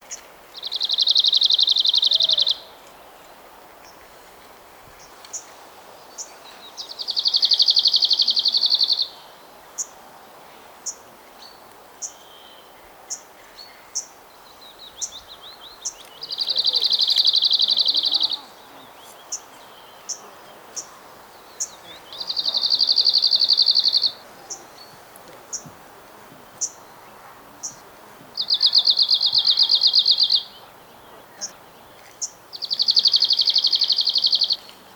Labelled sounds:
Arctic Warbler (Phylloscopus borealis)
- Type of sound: song
- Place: Inari, Lapland, Finland
- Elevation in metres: 130
- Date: 2015-06-27 07:00